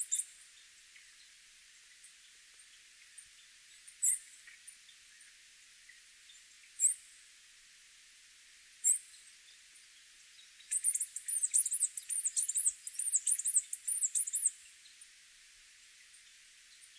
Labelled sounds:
Lacrimose Mountain Tanager (Anisognathus lacrymosus)